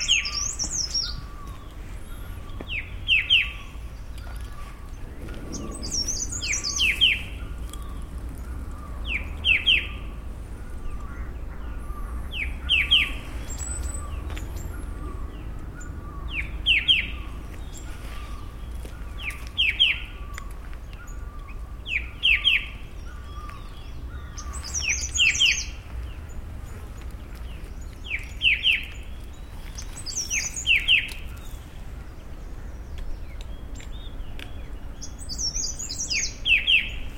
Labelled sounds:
Himalayan Shrike-babbler (Pteruthius ripleyi)